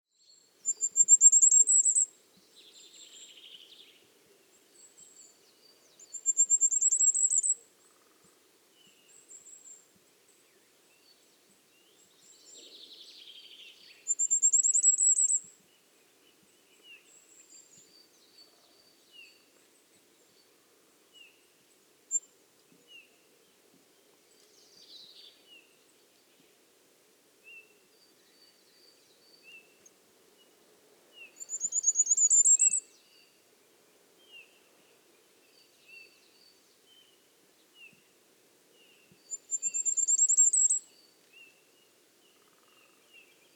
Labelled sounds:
Common Firecrest (Regulus ignicapilla)
- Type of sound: song
- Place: Escouloubre, Aude, Occitanie, France
- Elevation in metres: 1600
- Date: 2024-02-18 08:45